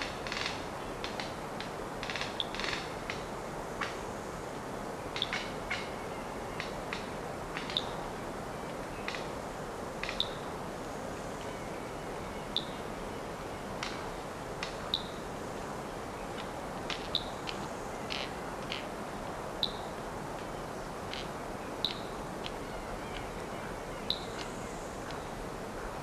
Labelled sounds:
Black-billed Mountain Toucan (Andigena nigrirostris)
- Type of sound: non vocal